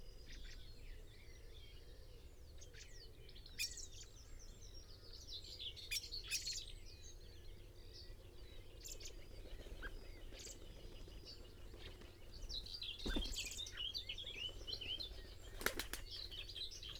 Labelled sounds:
Common Blackbird (Turdus merula)
- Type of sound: alarm call, begging call, call
- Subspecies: merula
- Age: adult, juvenile
- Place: Ryedale District (near Helperthorpe), North Yorkshire, England, United Kingdom
- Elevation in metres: 80
- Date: 2022-06-02 08:35